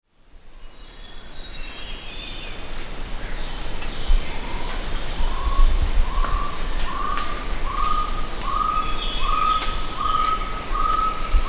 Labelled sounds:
Bar-backed Partridge (Arborophila brunneopectus)
- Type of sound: call
- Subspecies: tonkinensis
- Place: Cuc Phuong, Vietnam
- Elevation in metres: 200